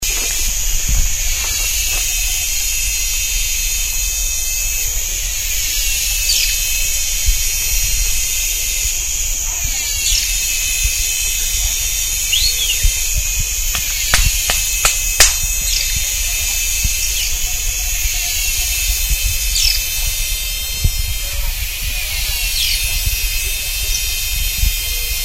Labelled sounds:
White-bearded Manakin (Manacus manacus)
- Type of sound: call
- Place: Rio Claro, Doradal, Antioquia, Colombia
- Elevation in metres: 1500
- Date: 2009-07-04 10:00